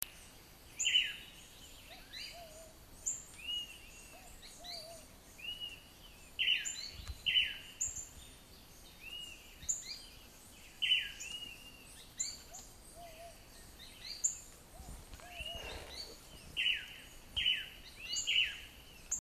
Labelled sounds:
Yungas Manakin (Chiroxiphia boliviana)
- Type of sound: song
- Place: Urpuma, Sandillani, PNN Cotapata, La Paz, Bolivia
- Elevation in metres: 1950